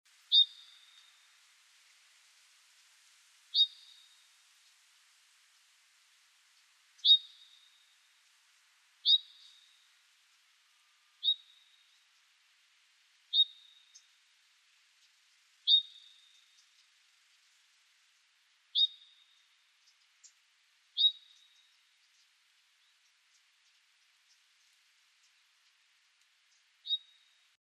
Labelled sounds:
Hooded Oriole (Icterus cucullatus)
- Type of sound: call
- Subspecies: trochiloides
- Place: San José del Cabo, Los Cabos, Baja California Sur, Mexico
- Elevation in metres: 20
- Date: 2019-02-22 08:03